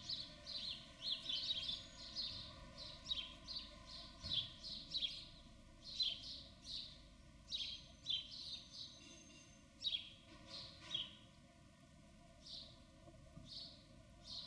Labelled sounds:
House Sparrow (Passer domesticus)